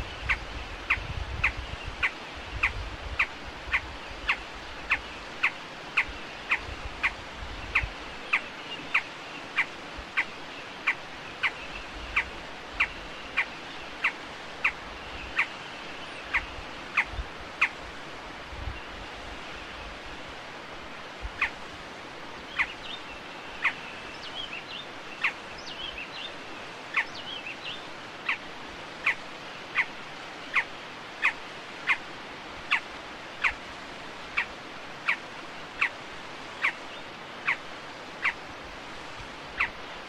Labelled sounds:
Rufous-vented Tapaculo (Scytalopus femoralis)
- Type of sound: song